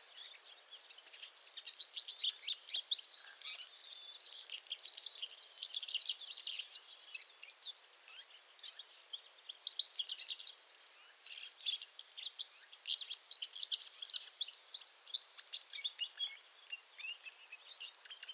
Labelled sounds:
Lawrence's Goldfinch (Spinus lawrencei)